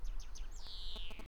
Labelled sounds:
European Greenfinch (Chloris chloris)
- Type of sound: song
- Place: Verrone (near Regione Le Torrette), Biella, Piedmont, Italy
- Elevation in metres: 260
- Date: 2014-04-02 07:00